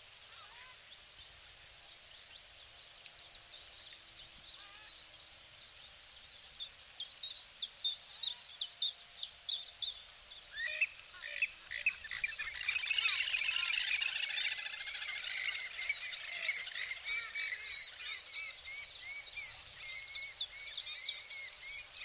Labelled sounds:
Common Chiffchaff (Phylloscopus collybita)